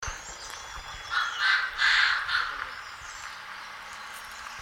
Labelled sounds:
Koklass Pheasant (Pucrasia macrolopha)
- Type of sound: call
- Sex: male
- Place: pangot uttarakhand, India
- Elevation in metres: 2200
- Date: 2016-04-08 08:30